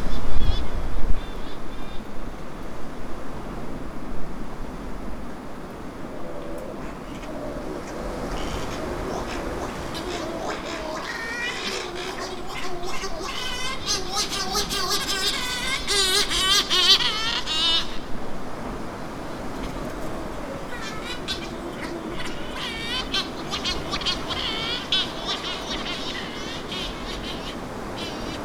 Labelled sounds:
Cory's Shearwater (Calonectris borealis)